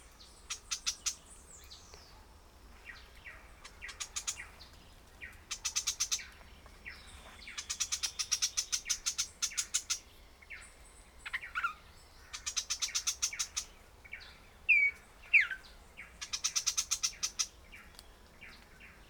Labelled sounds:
Long-billed Wren (Cantorchilus longirostris)
- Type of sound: call
- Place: Joinville, Santa Catarina, Brazil
- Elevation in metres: 20
- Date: 2016-11-16 07:05
- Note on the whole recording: three individuals: 2 young emit the first calls and an adult emit the songs like in the secound 11 and 15